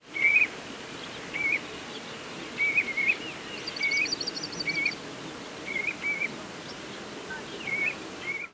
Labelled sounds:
Common Ringed Plover (Charadrius hiaticula)
- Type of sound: flight call
- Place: Salinas da Ribeira do Almargem, Tavira, Faro, Portugal
- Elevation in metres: 0
- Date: 2022-03-26 18:15